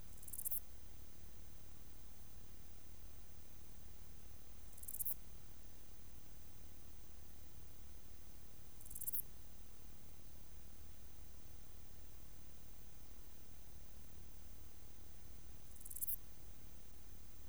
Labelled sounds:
Zapatero's Saddle Bush-cricket (Albarracinia zapaterii)
- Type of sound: calling song